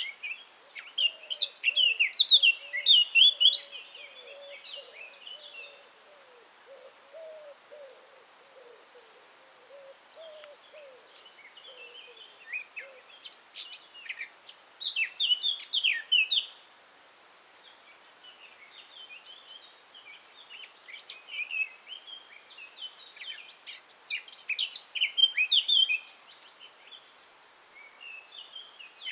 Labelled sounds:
Eurasian Blackcap (Sylvia atricapilla)
- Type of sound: song